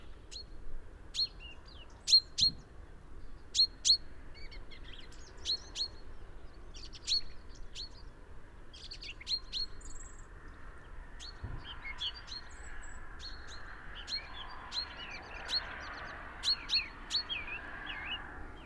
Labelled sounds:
Common Chaffinch (Fringilla coelebs)
- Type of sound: call
- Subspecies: coelebs
- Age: adult
- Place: Ryedale Ditrict, (near Helperthorpe), North Yorkshire, England, United Kingdom
- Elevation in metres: 80
- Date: 2021-03-12 07:19